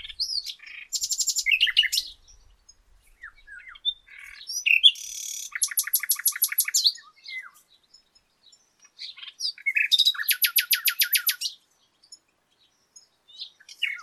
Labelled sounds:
Common Nightingale (Luscinia megarhynchos)
- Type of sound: song